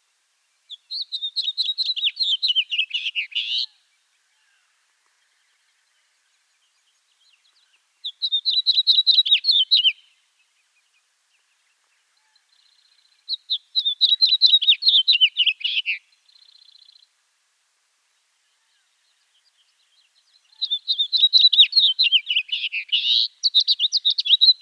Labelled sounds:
House Finch (Haemorhous mexicanus)
- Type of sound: song